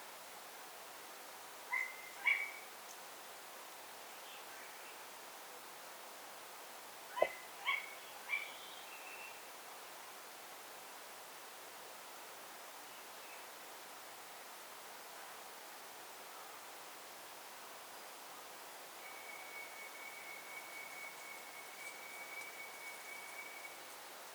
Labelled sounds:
Tawny Owl (Strix aluco)